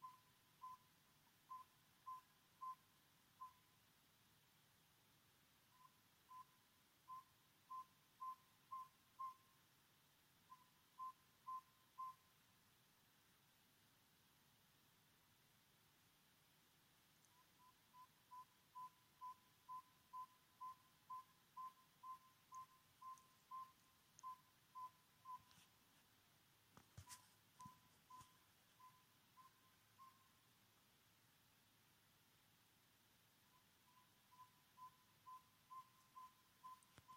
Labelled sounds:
Northern Saw-whet Owl (Aegolius acadicus)
- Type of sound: song